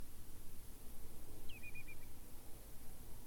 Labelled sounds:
Common Redshank (Tringa totanus)
- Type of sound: call, flight call, nocturnal flight call
- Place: Flamborough, East Riding of Yorkshire, England, United Kingdom
- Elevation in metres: 50
- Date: 2021-05-15 03:13